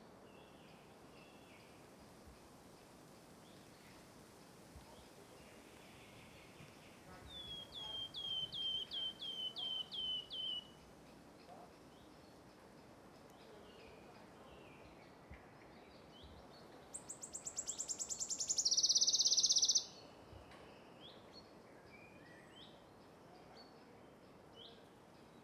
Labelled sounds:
Wood Warbler (Phylloscopus sibilatrix)
- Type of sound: song